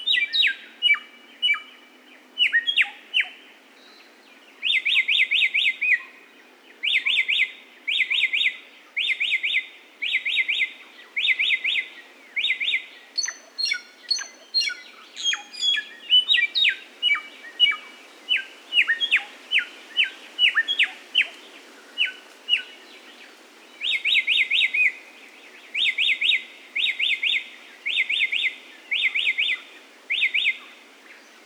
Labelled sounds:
Bare-throated Whistler (Pachycephala nudigula)
- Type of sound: song